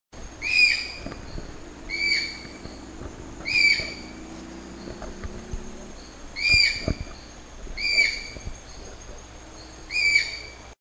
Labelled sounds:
Channel-billed Toucan (Ramphastos vitellinus)
- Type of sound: call
- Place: Toque Toque Pequeno - São Sebastião, SP, Brazil
- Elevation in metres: 10